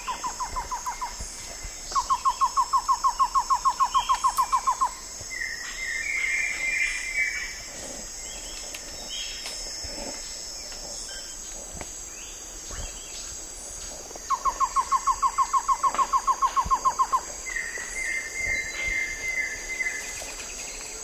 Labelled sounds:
Cocha Antshrike (Thamnophilus praecox)
- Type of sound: song